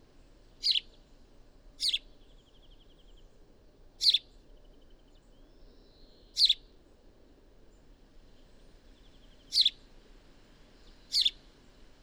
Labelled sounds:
House Sparrow (Passer domesticus)
- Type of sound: song